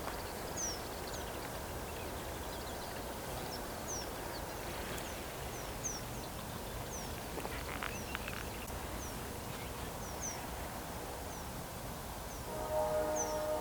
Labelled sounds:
White-crowned Penduline Tit (Remiz coronatus)
- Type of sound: call